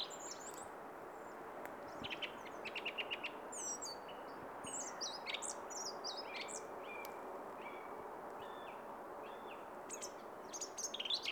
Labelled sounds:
Song Thrush (Turdus philomelos)
- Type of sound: song